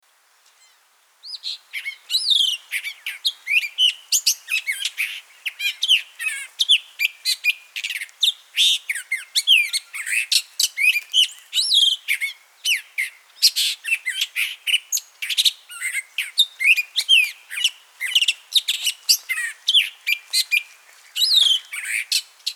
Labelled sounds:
Long-billed Thrasher (Toxostoma longirostre)
- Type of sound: song
- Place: Riviera, Kleberg County, Texas, United States
- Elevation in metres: 0
- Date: 2014-04-26 09:55
- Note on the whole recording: Long-billed Thrasher going off. There's a bit of interference toward the end from a Golden-fronted Woodpecker